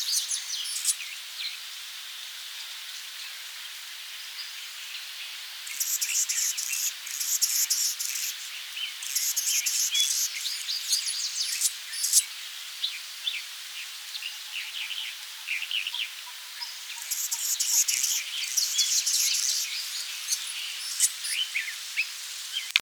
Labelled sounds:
Anna's Hummingbird (Calypte anna)
- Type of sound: song